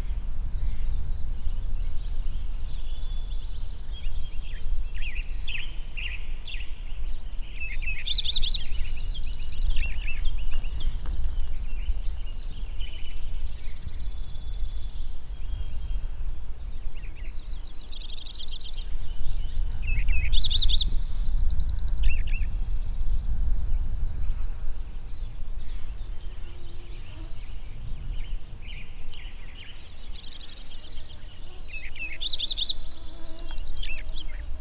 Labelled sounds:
Lincoln's Sparrow (Melospiza lincolnii)
- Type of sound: song